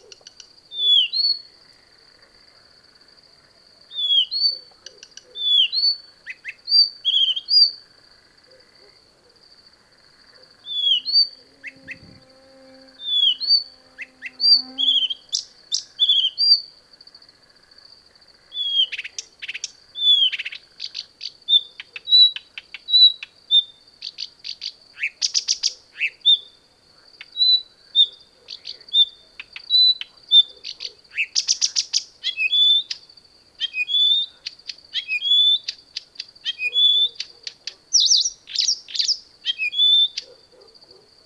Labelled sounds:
Blyth's Reed Warbler (Acrocephalus dumetorum)
- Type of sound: song